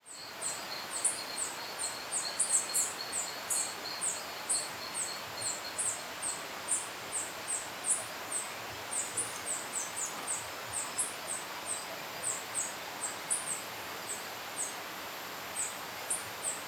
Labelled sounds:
Bananaquit (Coereba flaveola)
- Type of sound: begging call, call
- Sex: female, male
- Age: adult, juvenile
- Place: Otongachi Reserve, Ecuador
- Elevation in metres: 850
- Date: 2023-07-15 16:30